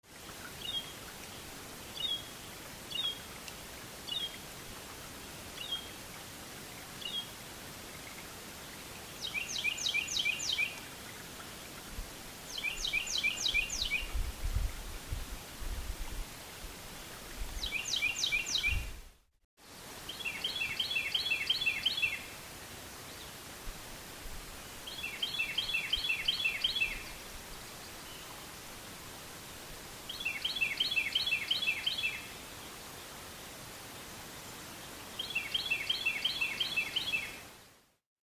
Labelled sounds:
Carolina Wren (Thryothorus ludovicianus)
- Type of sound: call, song
- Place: Lost Maples SNA, Bandera County, Texas, United States